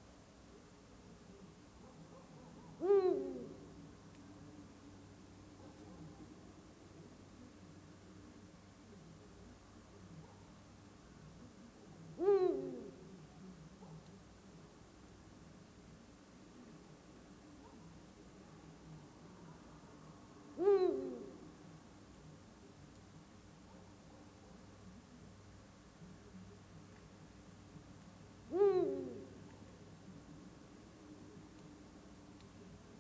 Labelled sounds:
Eurasian Eagle-Owl (Bubo bubo)
- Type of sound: song